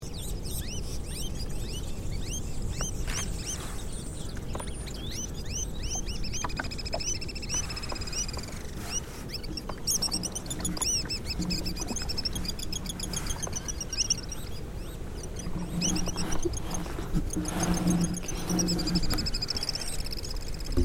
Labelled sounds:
Rock Pratincole (Glareola nuchalis)
- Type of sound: song
- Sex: female
- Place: Mbam et Djerem National Park, Sanaga river, near to the WCS research station for Chimpanzee studies, Cameroon
- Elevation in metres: 700
- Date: 2019-03-04 16:00
- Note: Same flock as XC465352 but 3 minutes later